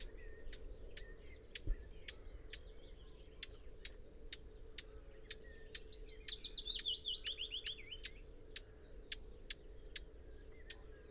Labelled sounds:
Lesser Whitethroat (Curruca curruca)
- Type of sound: call
- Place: Ryedale District (near West Lutton), North Yorkshire, England, United Kingdom
- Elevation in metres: 100
- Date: 2016-05-08 06:26
- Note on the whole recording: Lesser whitethroat call ... not filtered ... parabolic